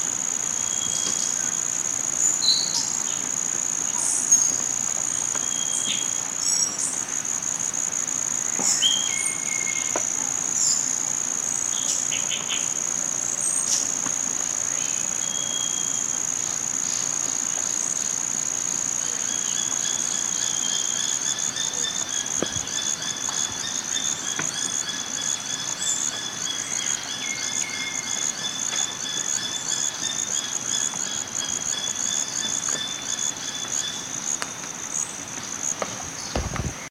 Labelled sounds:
Makira Thrush (Zoothera margaretae)
- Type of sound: song